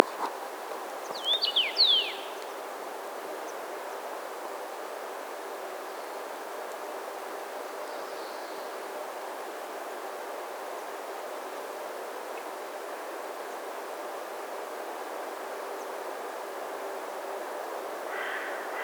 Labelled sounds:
Common Rosefinch (Carpodacus erythrinus)
- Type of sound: song
- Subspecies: grebnitskii
- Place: Rechka Mishiha village at Baikal Ringing Station, Tankhoy, Irkutsk, Russian Federation
- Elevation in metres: 461
- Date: 2018-05-27 13:01